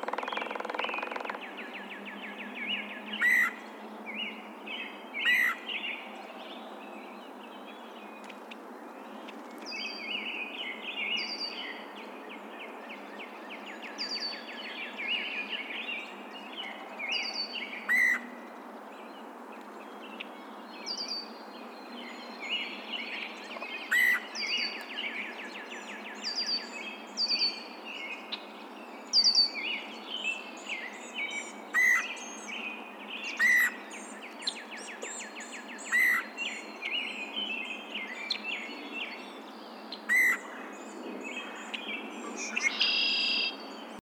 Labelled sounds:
Red-headed Woodpecker (Melanerpes erythrocephalus)